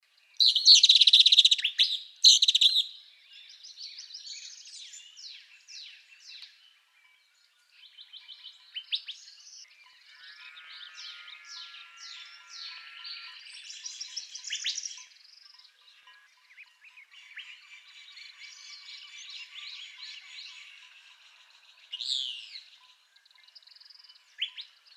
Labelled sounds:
Thick-billed Kingbird (Tyrannus crassirostris)
- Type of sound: call
- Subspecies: pompalis
- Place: Arroyo Uvalama, Álamos, Sonora, Mexico
- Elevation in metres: 400
- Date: 2018-05-10 06:19
- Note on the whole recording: many intervals shortened; major periods of calling extracted from longer recording